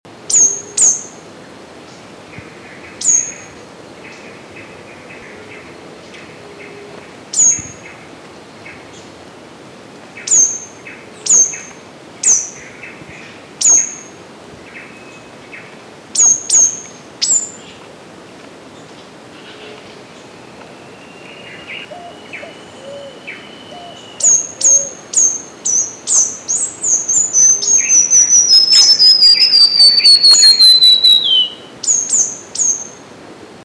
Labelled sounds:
White-rimmed Warbler (Myiothlypis leucoblephara)
- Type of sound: call, song
- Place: Parque Estadual Mata dos Godoy, Londrina, Parana, Brazil
- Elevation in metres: 630
- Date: 2008-07-23